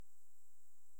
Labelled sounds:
Dark Bush-cricket (Pholidoptera griseoaptera)
- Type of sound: calling song
- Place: Vaals, Vijlen, Groenenweg, Netherlands
- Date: 2017-09-16 00:00